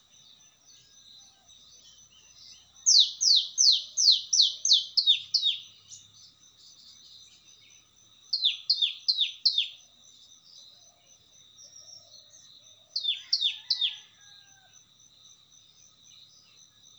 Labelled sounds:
Common Tailorbird (Orthotomus sutorius)
- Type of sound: call
- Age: adult
- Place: My House, Ranvi, Ratnagiri, Maharashtra, India
- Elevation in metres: 130
- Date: 2022-10-06 07:30
- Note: A pair wandering within twigs within compound fence